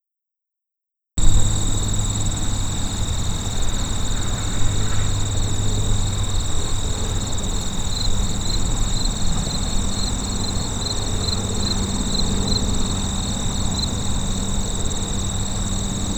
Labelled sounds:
Four-spotted tree cricket (Oecanthus quadripunctatus)
- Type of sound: calling song
- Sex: male
- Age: adult
- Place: Croton Point Park, Croton-on-Hudson, Westchester County, New York, United States
- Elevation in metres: 30
- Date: 2023-09-22 14:10
- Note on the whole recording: One of the two males from the previous recording. Windy and partly cloudy. Ambient temperature may not reflect cricket's temperature